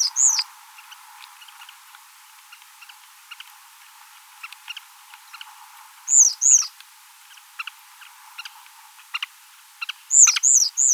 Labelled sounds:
Western Yellow Wagtail (Motacilla flava)
- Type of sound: song